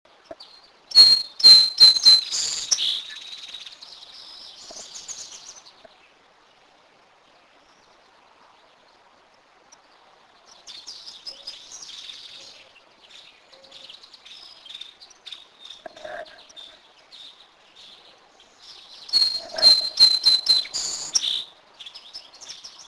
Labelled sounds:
Song Sparrow (Melospiza melodia)
- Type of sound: song
- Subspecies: mailliardi
- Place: Cache Creek Settling Basin, Yolo Co., CA, United States
- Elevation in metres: 10
- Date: 2011-05-22 08:00